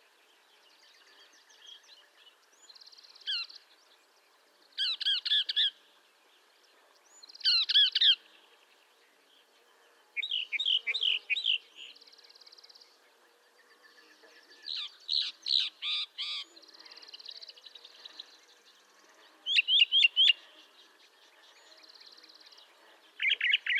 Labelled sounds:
Northern Mockingbird (Mimus polyglottos)
- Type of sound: song